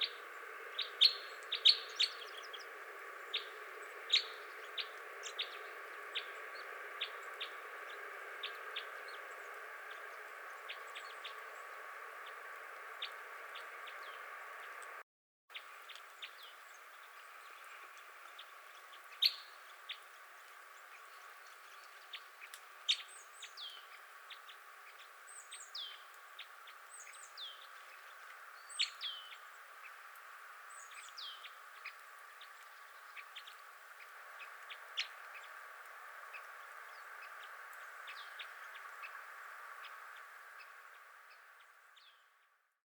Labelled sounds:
Red Crossbill (Loxia curvirostra)
- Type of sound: call